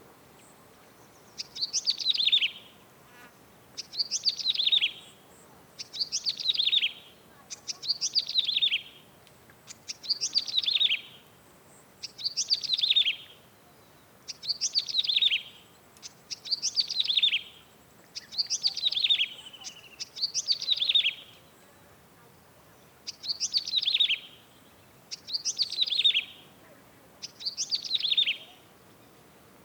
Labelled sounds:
Yellow-bellied Prinia (Prinia flaviventris)
- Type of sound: song
- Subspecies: delacouri
- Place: Kumphawapi Lake, Thailand
- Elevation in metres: 170
- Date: 2017-07-20 12:06